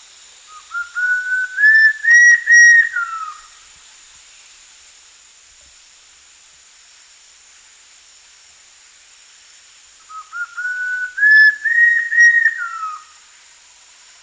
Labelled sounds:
Black-throated Wren-Babbler (Turdinus atrigularis)